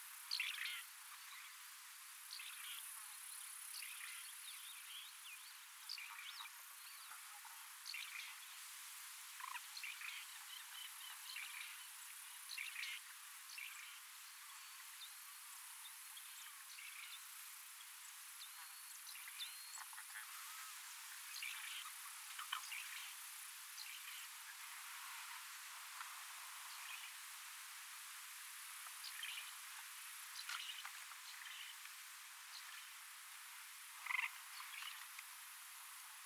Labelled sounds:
Long-tailed Fiscal (Lanius cabanisi)
- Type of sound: call
- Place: Babati, Manyara Region, Tanzania
- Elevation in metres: 1200
- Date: 2018-06-14 11:00
- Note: Bird not observed during recording but seen - and photographed - a few minutes later